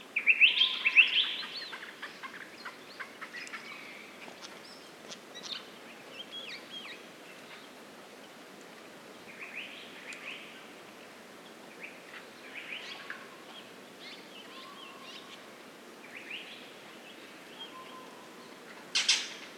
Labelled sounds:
White-browed Babbler (Pomatostomus superciliosus)
- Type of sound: call